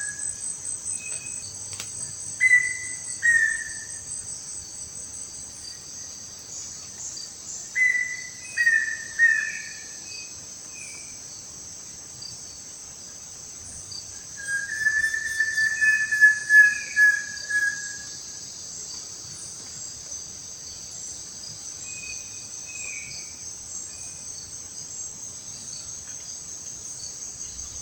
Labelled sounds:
Black-faced Antthrush (Formicarius analis)
- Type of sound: song